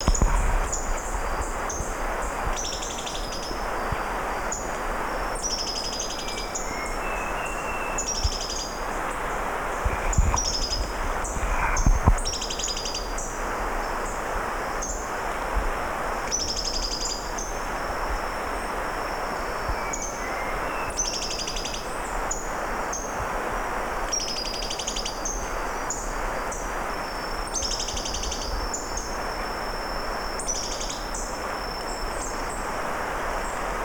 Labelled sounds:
Tepui Spinetail (Cranioleuca demissa)
- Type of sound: call
- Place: La Escalera, Sierra de Lema, Bolívar, Venezuela
- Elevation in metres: 1300
- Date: 1994-07-10
- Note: Small group responding to playback